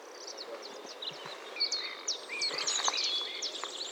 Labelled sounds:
Rock Ptarmigan (Lagopus muta)
- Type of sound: flight call
- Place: Saint-Jean-Saint-Nicolas, Hautes-Alpes, Provence-Alpes-Côte d'Azur, France
- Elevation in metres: 1800
- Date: 2021-05-29 06:00